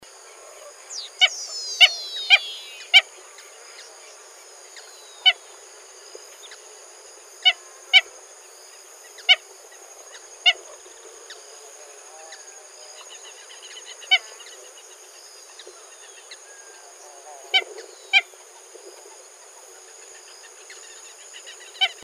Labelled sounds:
White-backed Stilt (Himantopus melanurus)
- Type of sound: call
- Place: Piracicaba, São Paulo, Brazil
- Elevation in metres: 460
- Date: 2013-02-25 08:30